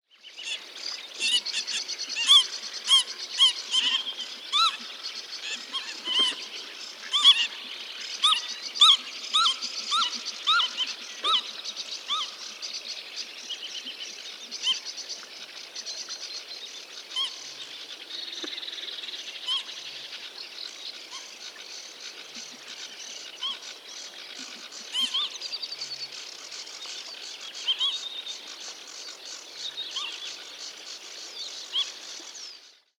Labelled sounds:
Northern Lapwing (Vanellus vanellus)
- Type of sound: call
- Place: Sala Municipality, Västmanland County, Sweden
- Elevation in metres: 60
- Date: 2022-06-04 03:30